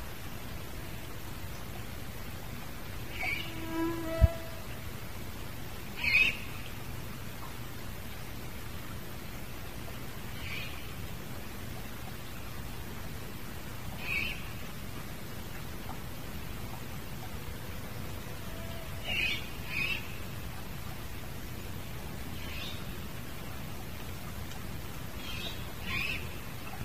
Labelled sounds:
Great Horned Owl (Bubo virginianus)
- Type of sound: call